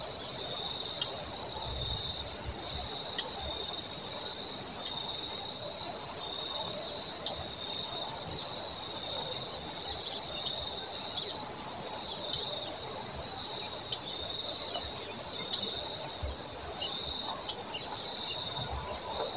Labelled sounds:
Blyth's Reed Warbler (Acrocephalus dumetorum)
- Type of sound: alarm call